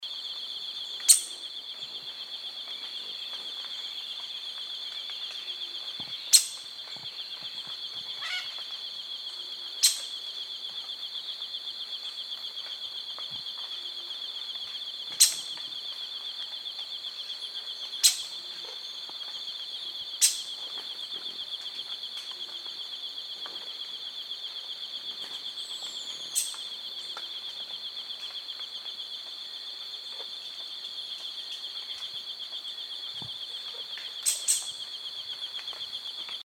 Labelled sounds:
Chestnut-crowned Gnateater (Conopophaga castaneiceps)
- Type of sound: call
- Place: RNA Reinita Cielo Azul, Colombia
- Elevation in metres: 1800
- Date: 2014-02-25